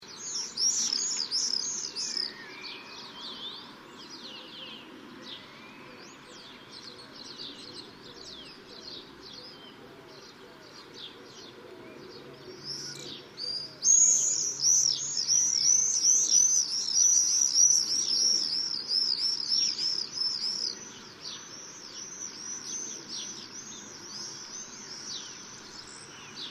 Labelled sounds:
Common Swift (Apus apus)
- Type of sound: flight call
- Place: Lleida city, Catalonia, Spain
- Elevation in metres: 170
- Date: 2016-04-17 09:48